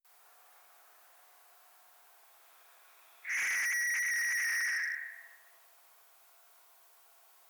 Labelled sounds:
Western Barn Owl (Tyto alba)
- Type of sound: call, nocturnal flight call
- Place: Arnhem, Arnhem, Gelderland, Netherlands
- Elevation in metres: 10
- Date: 2019-10-29 03:52